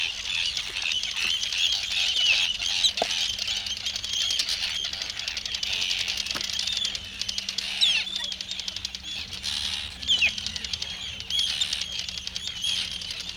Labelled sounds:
Arctic Tern (Sterna paradisaea)
- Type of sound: alarm call, call, flight call
- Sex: female, male
- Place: Northumberland, England, United Kingdom
- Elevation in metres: 10
- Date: 2010-05-28 13:57
- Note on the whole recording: Artic tern soundscape ... not filtered ... binaural dummy head ... voices ... boats ... creaking boardwalk etc